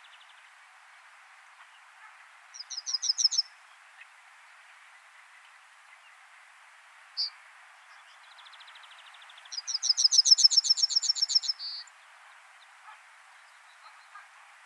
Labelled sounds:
Yellowhammer (Emberiza citrinella)
- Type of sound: song